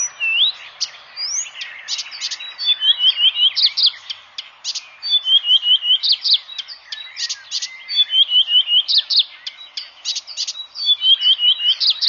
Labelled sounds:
Blyth's Reed Warbler (Acrocephalus dumetorum)